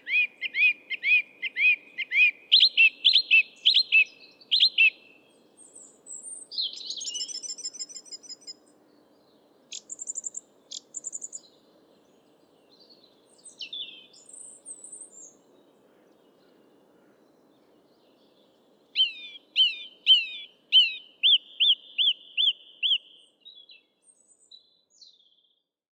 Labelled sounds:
Song Thrush (Turdus philomelos)
- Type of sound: song